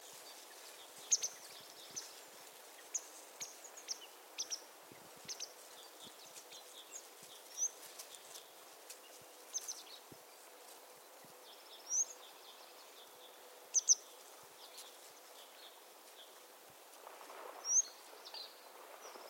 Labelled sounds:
Grey Wagtail (Motacilla cinerea)
- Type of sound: call, flight call
- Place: Radelfingen, Aarberg, Bern, Switzerland
- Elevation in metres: 460
- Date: 2018-03-23 11:30